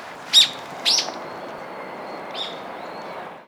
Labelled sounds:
Brown-eared Bulbul (Hypsipetes amaurotis)
- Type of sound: call, flight call
- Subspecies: amaurotis
- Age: adult
- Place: Kasai Rinkai Park, Japan
- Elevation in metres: 10
- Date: 2023-12-27 07:00